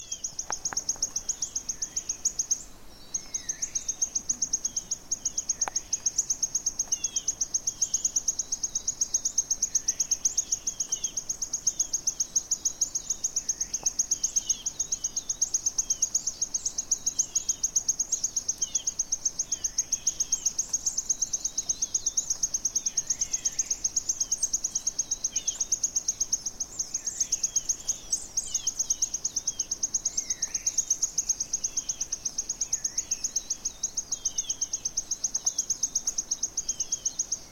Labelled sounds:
Green-tailed Sunbird (Aethopyga nipalensis)
- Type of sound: call
- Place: Yongkola, Bhutan
- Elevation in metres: 1600
- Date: 2016-04-10 13:30